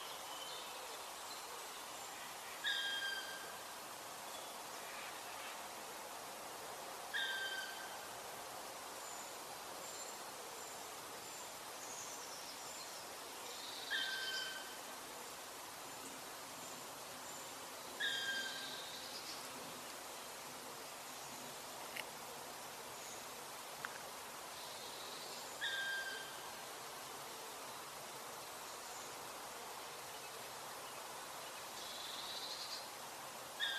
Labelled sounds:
Black Woodpecker (Dryocopus martius)